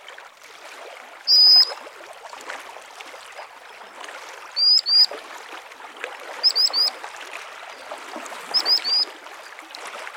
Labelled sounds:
Common Sandpiper (Actitis hypoleucos)